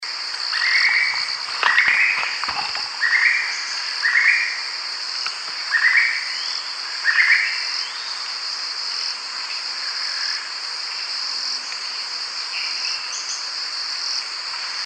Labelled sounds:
White-chinned Woodcreeper (Dendrocincla merula)
- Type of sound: call?
- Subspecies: olivascens
- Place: TI Coatá-Laranjal, south of Borba, AM, Brazil
- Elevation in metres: 30
- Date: 2006-02-09 11:00
- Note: At an army antswarm